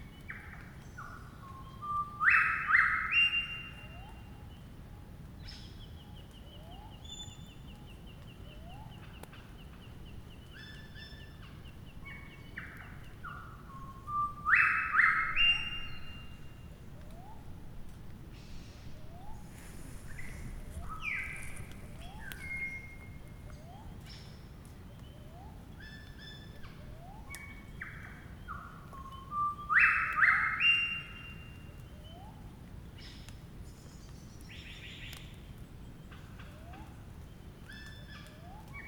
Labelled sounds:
Albert's Lyrebird (Menura alberti)